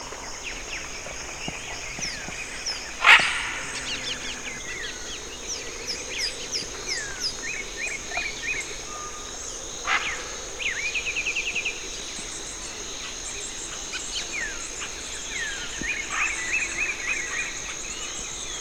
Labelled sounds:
Red-and-green Macaw (Ara chloropterus)
- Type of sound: call
- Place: La Mision Limestone hills, Falcon, Venezuela
- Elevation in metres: 50
- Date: 1997-02-01 07:00
- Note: ID certainty 100%. (Archiv. tape 52 side A track 26 seq. A)